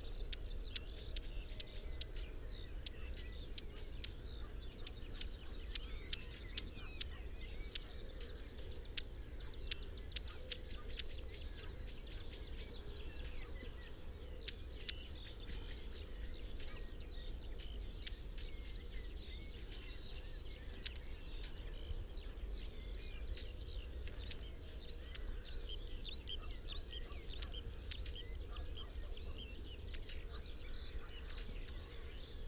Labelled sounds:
Long-tailed Tit (Aegithalos caudatus)
- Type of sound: call